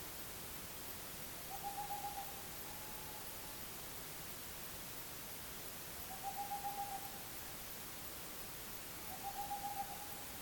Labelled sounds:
Boreal Owl (Aegolius funereus)